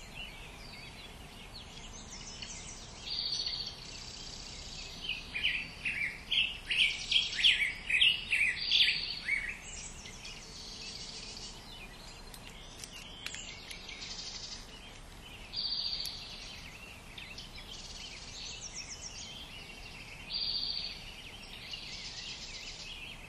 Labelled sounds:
Black-headed Grosbeak (Pheucticus melanocephalus)
- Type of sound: song